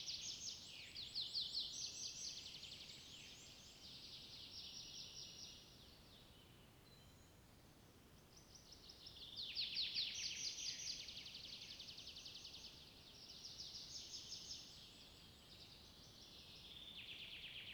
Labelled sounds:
Tree Pipit (Anthus trivialis)
- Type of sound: song